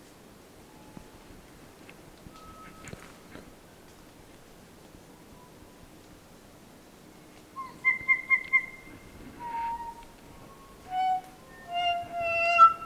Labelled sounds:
North Island Kokako (Callaeas wilsoni)